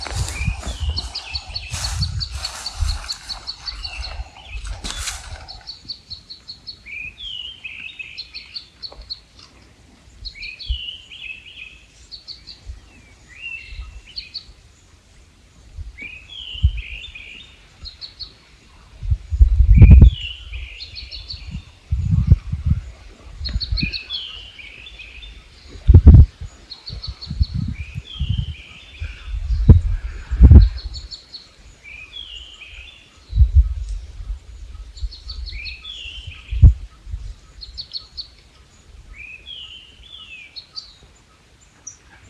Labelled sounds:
Hofmann's Sunbird (Cinnyris hofmanni)
- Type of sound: song
- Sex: male
- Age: adult
- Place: Mfirisi, Kilosa, Morogoro Region, Tanzania
- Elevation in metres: 650
- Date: 2023-07-24 09:25
- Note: Dominant call is Kurrichane Thrush, with sunbird calling inbetween